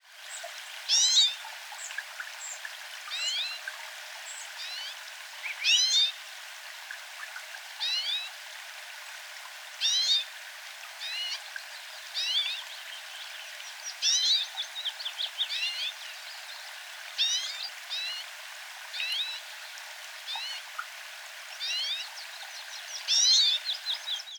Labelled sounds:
Lesser Redpoll (Acanthis cabaret)
- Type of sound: call
- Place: Glen Einich path, Rothiemurchus National Park, Scotland, United Kingdom
- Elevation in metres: 340
- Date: 2022-06-03 09:30